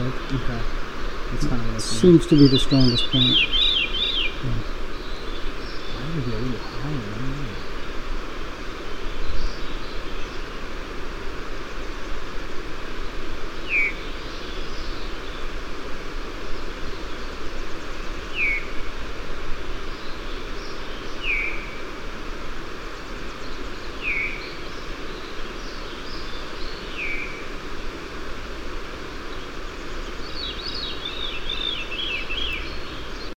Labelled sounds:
Veery (Catharus fuscescens)